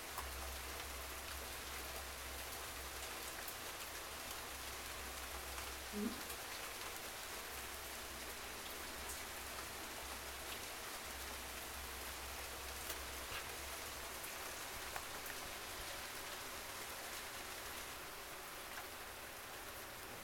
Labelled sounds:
Ameline Swiftlet (Aerodramus amelis)
- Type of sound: masl approx echo location